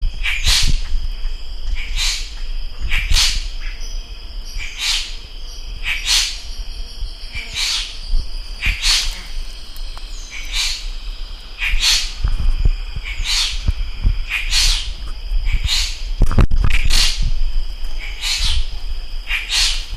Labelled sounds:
Waller's Starling (Onychognathus walleri)
- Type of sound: call
- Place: near Kodmin, Bakossi Mountains, Cameroon
- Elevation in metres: 1500
- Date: 2009-03-11